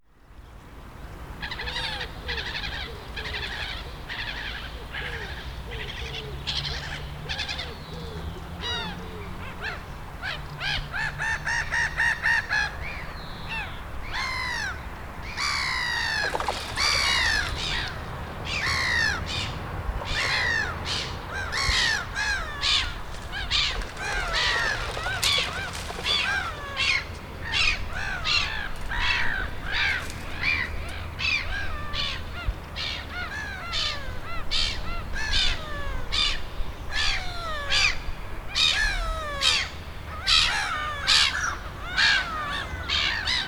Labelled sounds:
Black-headed Gull (Chroicocephalus ridibundus)
- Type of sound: call, flight call
- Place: Tychy, Tychy, śląskie, Poland
- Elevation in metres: 260
- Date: 2019-03-24 09:00
- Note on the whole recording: City park with ponds, ZOOM H1n